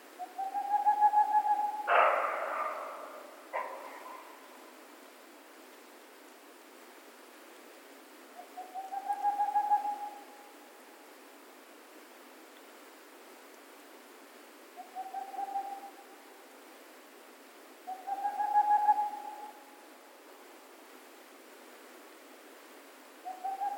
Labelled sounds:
Boreal Owl (Aegolius funereus)
- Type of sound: song